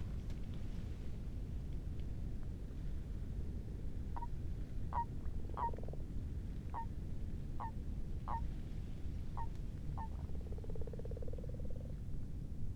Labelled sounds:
Common Frog (Rana temporaria)
- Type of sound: advertisement call